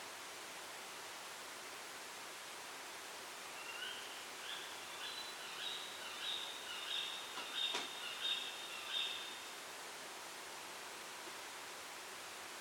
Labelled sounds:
Tawny Owl (Strix aluco)
- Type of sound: call
- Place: Edsgatan, Karlstad, Värmlands län, Sweden
- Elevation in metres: 60
- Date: 2020-10-07 04:30